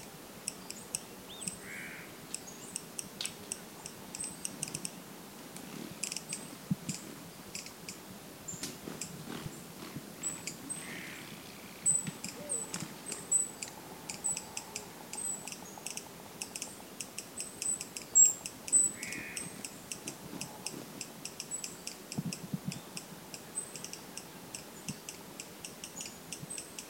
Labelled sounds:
Purple-throated Sunangel (Heliangelus viola)
- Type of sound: call